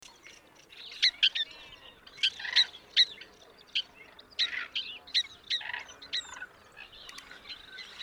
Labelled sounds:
Quailfinch (Ortygospiza atricollis)
- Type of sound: call
- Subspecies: fuscocrissa
- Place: Lake Chelekleka, Ethiopia
- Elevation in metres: 1900
- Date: 2015-01-11 08:30
- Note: calls from a pair of birds (which may or may not be the same pair as in XC277853), given as they were flushed off of a recently tilled agricultural plot near the lake